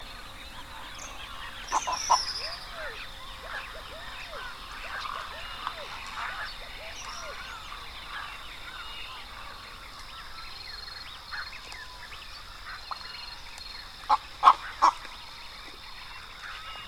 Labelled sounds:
Black-crowned Night Heron (Nycticorax nycticorax)
- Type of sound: ID certainty 100%. (Archiv. tape 376 side B track 6 seq. A)